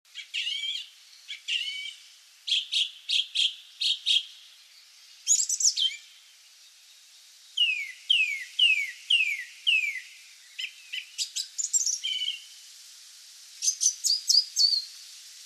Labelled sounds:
Song Thrush (Turdus philomelos)
- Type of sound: song
- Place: Laarne, East Flanders, Flemish Region, Belgium
- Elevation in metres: 10
- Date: 2006-04-15 10:00